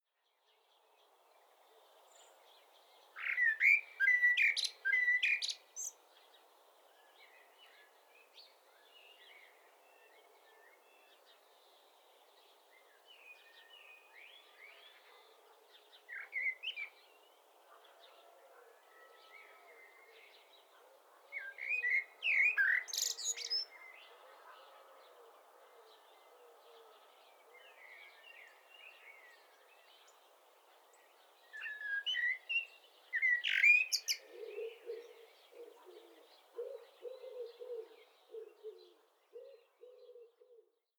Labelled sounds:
Common Blackbird (Turdus merula)
- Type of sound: song
- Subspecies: merula
- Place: Hochdorf / Enz, Baden-Württemberg, Germany
- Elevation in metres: 360
- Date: 2022-03-20 07:52